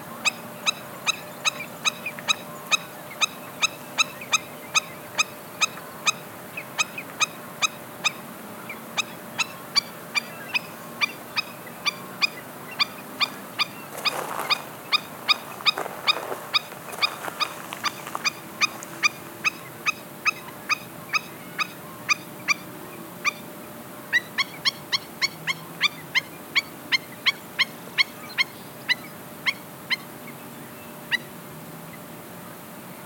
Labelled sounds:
Black-necked Stilt (Himantopus mexicanus)
- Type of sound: alarm call